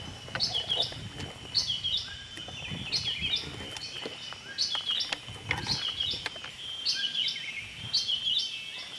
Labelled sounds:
Rose-breasted Chat (Granatellus pelzelni)
- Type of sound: call
- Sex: male
- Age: adult
- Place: Cidelândia, Reserva da Suzano, Maranhão: BR, Brazil
- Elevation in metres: 320
- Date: 2022-12-03 9:58
- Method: in the hand